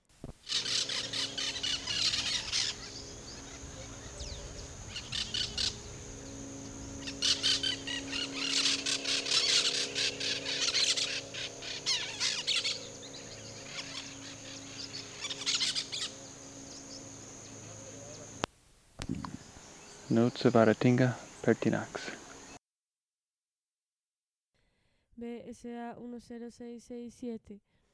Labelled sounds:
Brown-throated Parakeet (Eupsittula pertinax)
- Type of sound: song
- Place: Arauca, Arauca, Caño Limón, Colombia
- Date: 1991-05-26